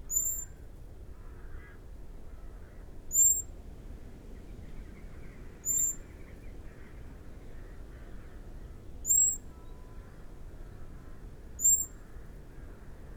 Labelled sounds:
Common Blackbird (Turdus merula)
- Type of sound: call